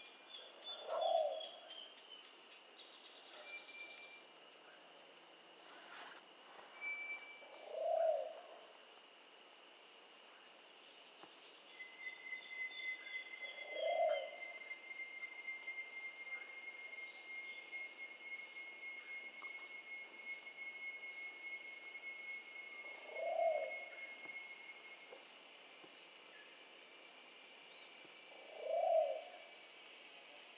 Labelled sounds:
Plumbeous Pigeon (Patagioenas plumbea)